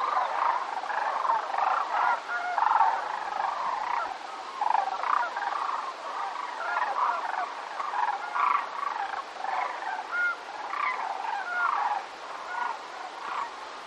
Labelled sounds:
Sandhill Crane (Antigone canadensis)
- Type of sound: call